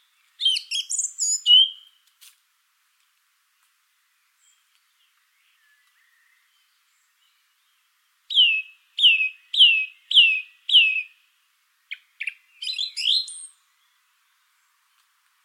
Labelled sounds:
Song Thrush (Turdus philomelos)
- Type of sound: song